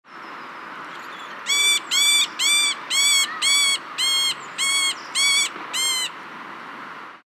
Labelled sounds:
Middle Spotted Woodpecker (Dendrocoptes medius)
- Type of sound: song
- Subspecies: medius
- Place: Pruszków, pruszkowski, mazowieckie, Poland
- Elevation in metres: 100
- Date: 2015-01-16 14:00
- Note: The bird seen after recording was female